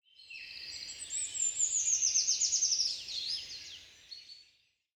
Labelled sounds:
Eurasian Treecreeper (Certhia familiaris)
- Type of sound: song
- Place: Kvasovo, Berehivs'kyi district, Zakarpattia Oblast, Ukraine
- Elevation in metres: 120
- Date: 2023-04-29 08:00